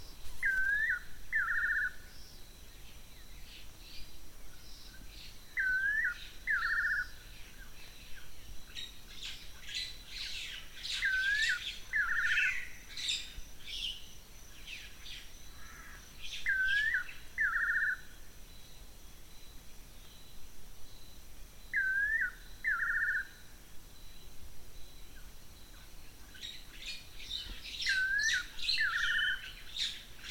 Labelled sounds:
Black-shouldered Nightjar (Caprimulgus nigriscapularis)
- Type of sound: song
- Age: adult
- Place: Nyabushozi (near Village), Kiruhura, Western Region, Uganda
- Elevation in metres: 1300
- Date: 2005-11-17 05:00
- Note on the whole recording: No modification. This song was heard from the lodge, and the bird was attracted closer with playback. Wooded savannah. Same bird as on XC701665